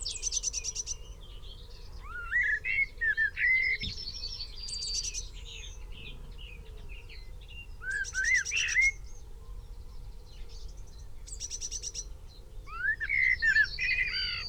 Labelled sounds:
Common Blackbird (Turdus merula)
- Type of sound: song